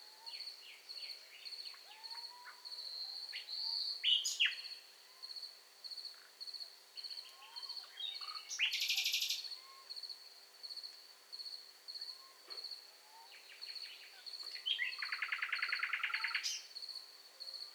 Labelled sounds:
Common Nightingale (Luscinia megarhynchos)